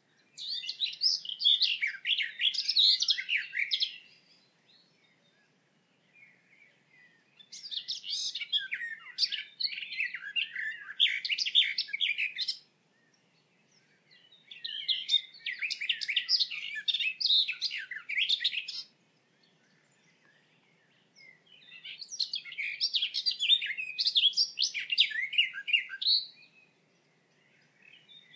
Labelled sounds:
Garden Warbler (Sylvia borin)
- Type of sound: song